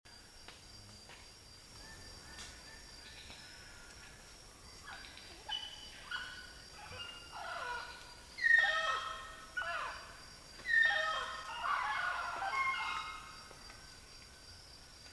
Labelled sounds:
Southern Mealy Amazon (Amazona farinosa)